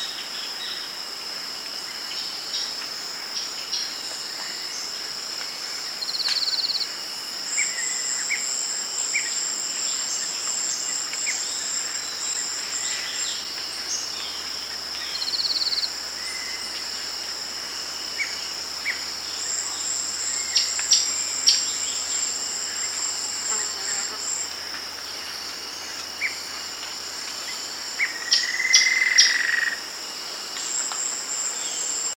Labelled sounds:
Spot-backed Antwren (Herpsilochmus dorsimaculatus)
- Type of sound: song